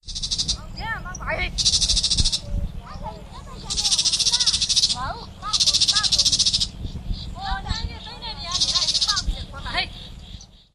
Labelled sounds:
Burmese Shrike (Lanius collurioides)
- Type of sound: call
- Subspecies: collurioides
- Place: Bagan, Myanmar
- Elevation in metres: 190
- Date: 2012-12-06 17:00